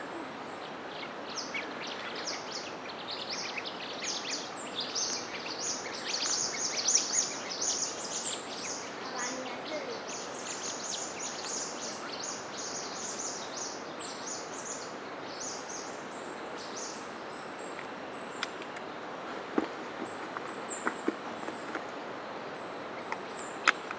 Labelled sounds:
Grey-chinned Minivet (Pericrocotus solaris)
- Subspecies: griseogularis
- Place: 卓清村, Zhuoxi Township, Hualien County, Taiwan
- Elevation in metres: 700
- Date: 2023-12-31 11:50